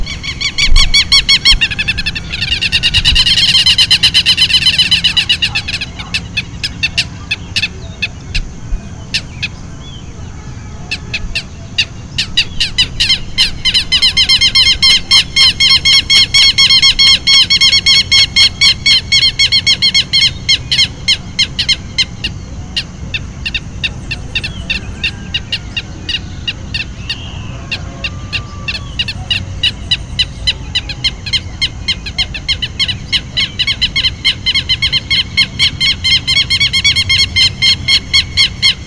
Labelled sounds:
Southern Lapwing (Vanellus chilensis)
- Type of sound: flight call, song
- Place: Barbosa, Antioquia, Colombia
- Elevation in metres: 1300
- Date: 2015-12-02 10:00
- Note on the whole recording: Algunos fragmentos fueron cortados pero no afectan la dinámica del audio. Cerca del Río Medellín y de la doble calzada que conduce hacia Barbosa